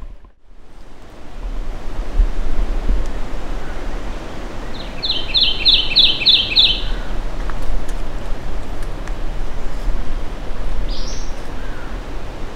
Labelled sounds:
Kentucky Warbler (Geothlypis formosa)
- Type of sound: song